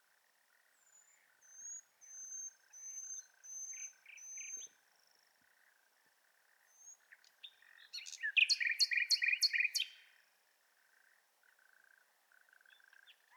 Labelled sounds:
Common Nightingale (Luscinia megarhynchos)
- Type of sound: song